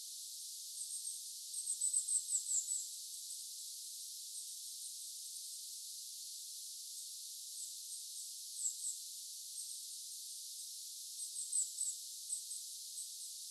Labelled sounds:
Goldcrest (Regulus regulus)
- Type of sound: call